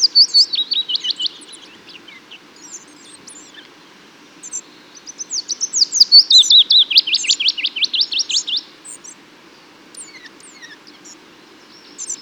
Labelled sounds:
Spotted Flycatcher (Muscicapa striata)
- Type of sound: song